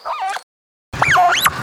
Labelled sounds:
Smooth-billed Ani (Crotophaga ani)
- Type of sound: call
- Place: Cabo Rojo, Llanos Costa, Cabo Rojo, Puerto Rico
- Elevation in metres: 10
- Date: 2012-10-01 16:00
- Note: The ee-oo-ee is an uncommon call. All of our observations of ee-oo-ees occurred at the nest and in the nest tree when chicks were present